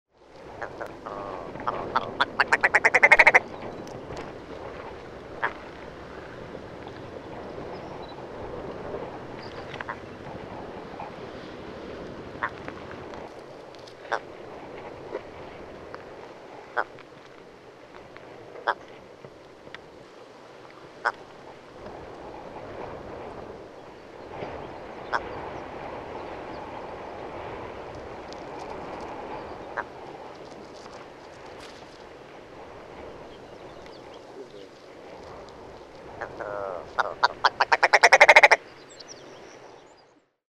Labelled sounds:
Willow Ptarmigan (Lagopus lagopus)
- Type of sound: call
- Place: Teller road, Nome, Alaska, United States
- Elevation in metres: 10
- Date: 2016-06-01 10:00